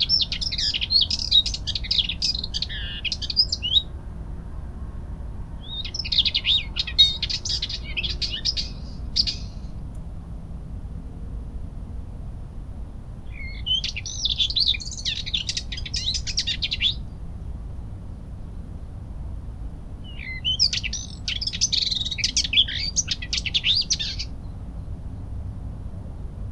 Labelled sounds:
Eastern Subalpine Warbler (Curruca cantillans)
- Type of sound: song